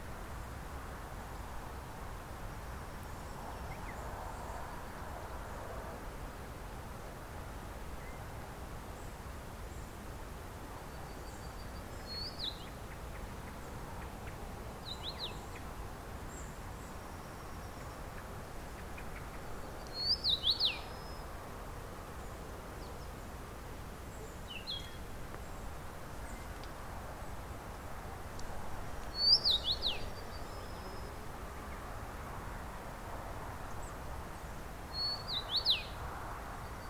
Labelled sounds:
Common Rosefinch (Carpodacus erythrinus)